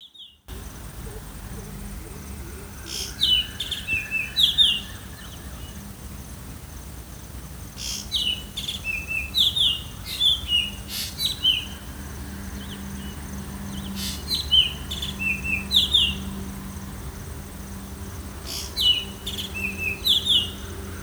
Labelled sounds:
Black Drongo (Dicrurus macrocercus)
- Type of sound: call, song
- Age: adult
- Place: Ramayanpatti, Tirunelveli, Tamil Nadu, India
- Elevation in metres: 60
- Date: 2019-05-18 05:30
- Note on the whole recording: A bird was calling/singing from power lines, responding to another one from afar. Recorded using Yu Yureka 2/RecForge II/Ocenaudio